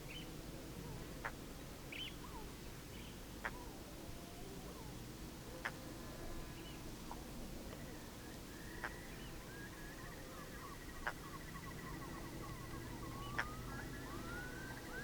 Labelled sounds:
Willow Ptarmigan (Lagopus lagopus)